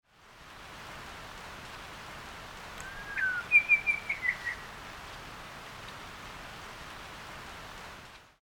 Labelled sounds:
Miombo Rock Thrush (Monticola angolensis)
- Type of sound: song
- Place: Samala Camp, Manu Gate North Luangwa NP, Northern Province, Zambia
- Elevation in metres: 1200
- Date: 2021-07-16
- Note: female/juvenile plumage